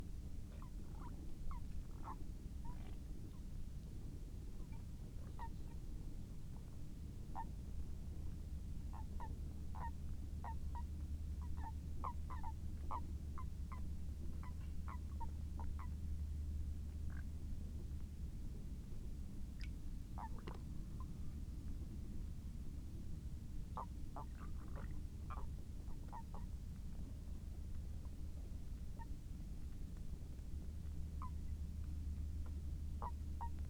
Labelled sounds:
Common Toad (Bufo bufo)
- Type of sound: advertisement call
- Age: adult
- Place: Ryedale District (near Helperthorpe), North Yorkshire, England, United Kingdom
- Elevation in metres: 80
- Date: 2024-03-19 02:26
- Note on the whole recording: Common toad and common frog calls ... from an unattended time edited extended recording ... toads and frogs spawning in a local garden pond